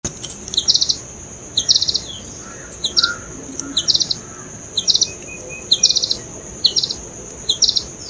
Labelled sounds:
Ultramarine Flycatcher (Ficedula superciliaris)
- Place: Dadra and Nagar Haveli (near Dapada), Dadra and Nagar Haveli and Daman and Diu, India
- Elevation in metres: 50
- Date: 2023-01-22 16:00